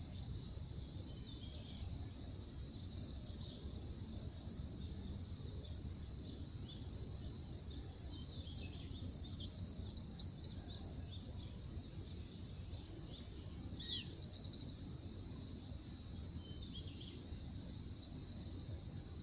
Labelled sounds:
Tropical Kingbird (Tyrannus melancholicus)
- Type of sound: song
- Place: Albrook, west of Panama City, Panama
- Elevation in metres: 50
- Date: 2020-06-02 08:00